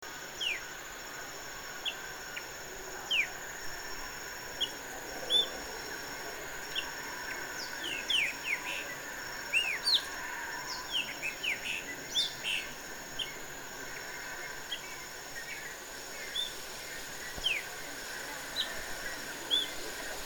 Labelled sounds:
Chopi Blackbird (Gnorimopsar chopi)
- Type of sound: call
- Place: Três Lagoas, Mato Grosso do Sul, Brazil
- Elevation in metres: 320
- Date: 2016-10-22 07:00
- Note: FCF1940 - Fonoteca Casa da Floresta